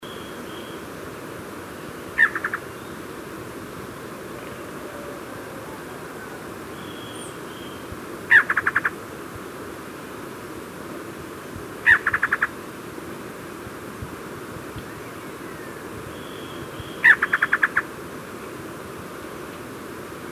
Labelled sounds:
Uniform Antshrike (Thamnophilus unicolor)
- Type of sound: call
- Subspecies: grandior
- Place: Zamora-Chinchipe: Chinapinza at 1700 m, Ecuador
- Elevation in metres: 1700
- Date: 1990-09-21